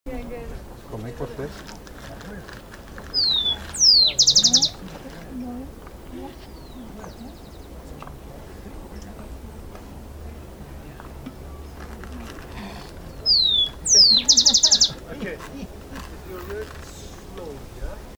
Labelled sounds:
Rufous-collared Sparrow (Zonotrichia capensis)
- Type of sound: song
- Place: Machu Picchu, Cuzco, Peru
- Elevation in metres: 2400
- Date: 2011-11-09 08:00